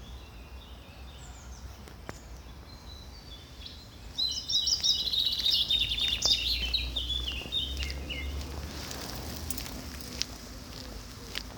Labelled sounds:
Eurasian Blackcap (Sylvia atricapilla)
- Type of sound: song